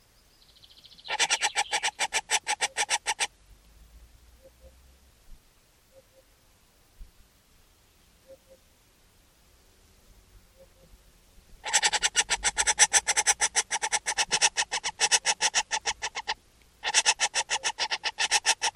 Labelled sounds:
Middle Spotted Woodpecker (Dendrocoptes medius)
- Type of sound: begging call
- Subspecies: medius
- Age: juvenile
- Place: Belchovi nivi, Strelcha, Pazardzhik Province, Bulgaria
- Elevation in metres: 600
- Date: 2015-06-03 14:43
- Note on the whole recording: The birds can be heard knocking inside the hollow